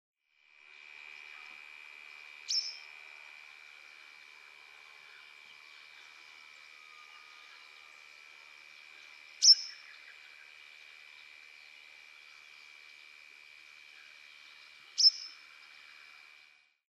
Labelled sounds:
Cape Wagtail (Motacilla capensis)
- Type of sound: call
- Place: Wakkerstroom area, Kwazulu-Natal, South Africa
- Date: 2014-11-05 16:00